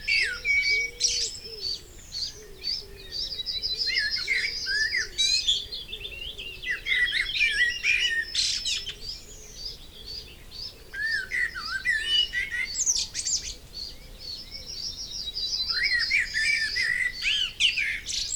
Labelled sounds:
Willow Warbler (Phylloscopus trochilus)